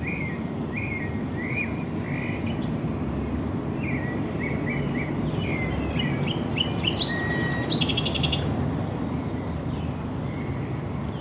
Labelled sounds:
Song Sparrow (Melospiza melodia)
- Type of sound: song